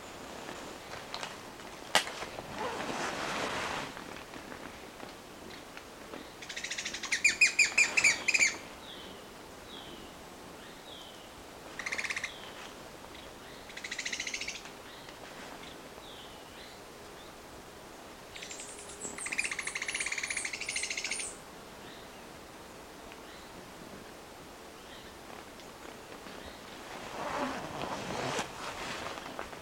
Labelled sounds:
Black-throated Tody-Tyrant (Hemitriccus granadensis)
- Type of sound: song